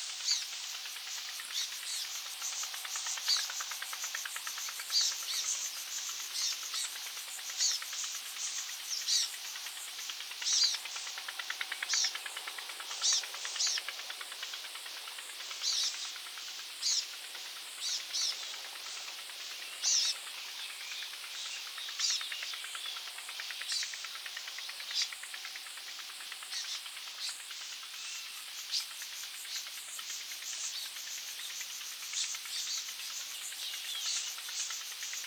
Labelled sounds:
Red-legged Honeycreeper (Cyanerpes cyaneus)
- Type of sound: call
- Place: Praia de Massambaba, Araruama, Rio de Janeiro, Brazil
- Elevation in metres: 5
- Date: 1997-02-10 7:15
- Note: DCB 154-4